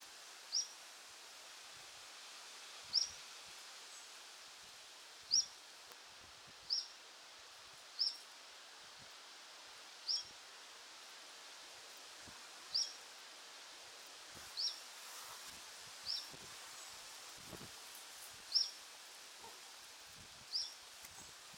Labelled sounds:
Common Chiffchaff (Phylloscopus collybita)
- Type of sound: call
- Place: Pleitas, Zaragoza, Aragón, Spain
- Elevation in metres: 260
- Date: 2016-10-09 10:30